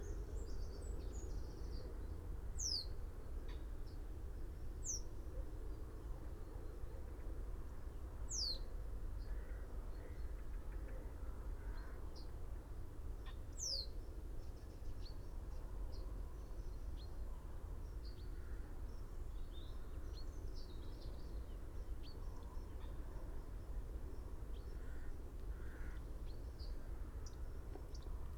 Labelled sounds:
Common Reed Bunting (Emberiza schoeniclus)
- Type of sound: call
- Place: Ryedale District, (near West Lutton), North Yorkshire, England, United Kingdom
- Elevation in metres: 90
- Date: 2019-10-22 07:56